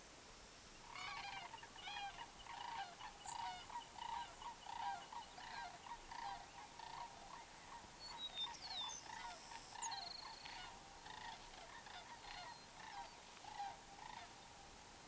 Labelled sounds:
Sandhill Crane (Antigone canadensis)
- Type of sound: call
- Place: Kawartha Lakes (near Kirkfield), Kawartha Lakes, Ontario, Canada
- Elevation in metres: 280
- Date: 2023-05-26 08:00